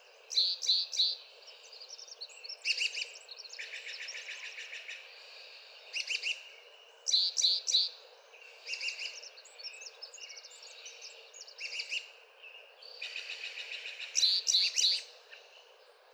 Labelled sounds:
Spotted Towhee (Pipilo maculatus)
- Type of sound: song
- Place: Indianola, Kitsap County, Washington, United States
- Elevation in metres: 40
- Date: 2020-03-10 06:30
- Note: 3 sharp, rapid calls